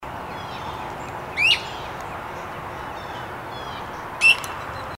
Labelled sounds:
Great Crested Flycatcher (Myiarchus crinitus)
- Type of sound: call
- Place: United States Anclote Gulf Park, Holiday, Pasco, Florida, United States
- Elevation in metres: 0
- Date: 2013-04-02 08:30